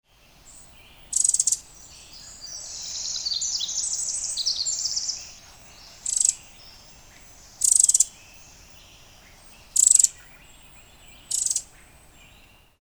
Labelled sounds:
Pacific Wren (Troglodytes pacificus)
- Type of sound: alarm call, song
- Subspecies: pacificus
- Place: Cougar Mountain, King Co., WA, United States
- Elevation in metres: 434
- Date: 2009-06-07 9:50